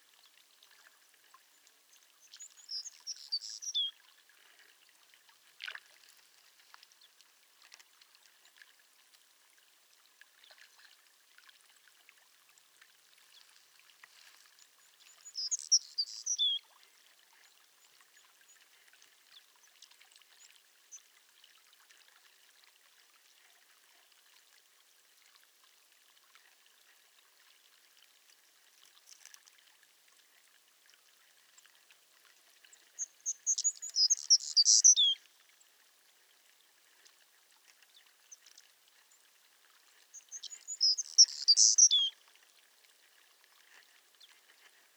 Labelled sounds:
Savannah Sparrow (Passerculus sandwichensis)
- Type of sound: song